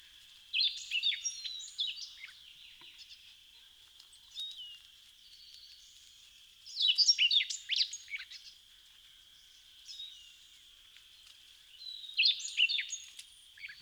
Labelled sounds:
Orange-billed Nightingale-Thrush (Catharus aurantiirostris)
- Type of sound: song
- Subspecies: melpomene
- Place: San Agustín Etla, Oaxaca, Mexico
- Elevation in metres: 1800
- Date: 2020-07-19 07:30